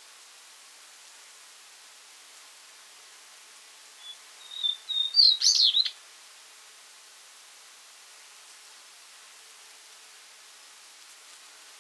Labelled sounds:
White-bellied Redstart (Luscinia phaenicuroides)
- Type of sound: song